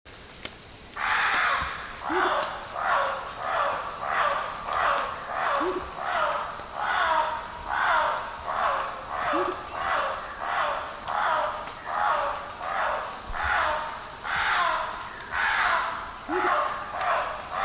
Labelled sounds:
Red-throated Caracara (Ibycter americanus)